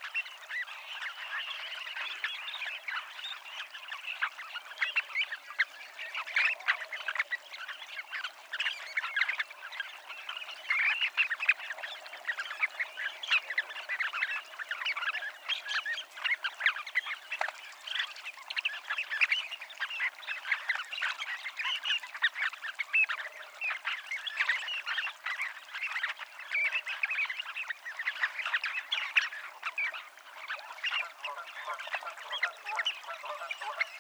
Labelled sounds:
Dunlin (Calidris alpina)
- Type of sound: call